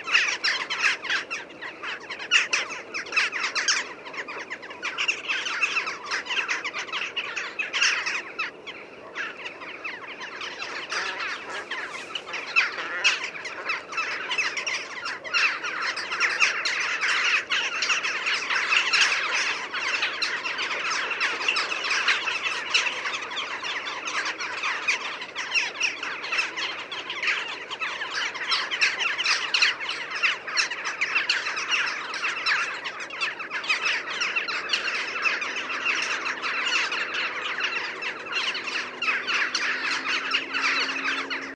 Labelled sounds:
Western Jackdaw (Coloeus monedula)
- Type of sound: call